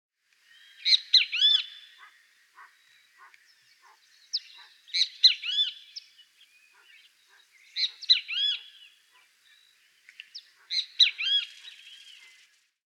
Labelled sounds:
Great Kiskadee (Pitangus sulphuratus)